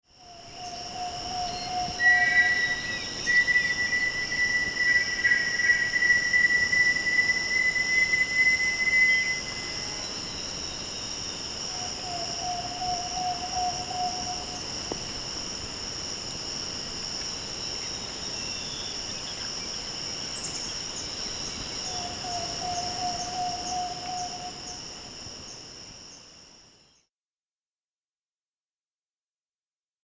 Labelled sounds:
Rusty Tinamou (Crypturellus brevirostris)
- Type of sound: song
- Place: Régina, Inselberg Virginie, French Guiana
- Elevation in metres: 100
- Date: 2011-05-29
- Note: a very poorly known species in French Guiana. This is tirst recording for this country